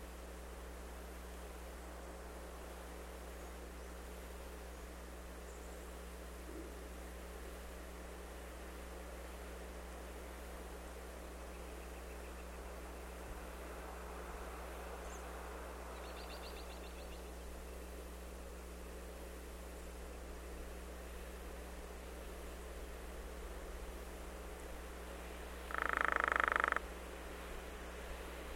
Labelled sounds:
Red-breasted Sapsucker (Sphyrapicus ruber)
- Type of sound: drumming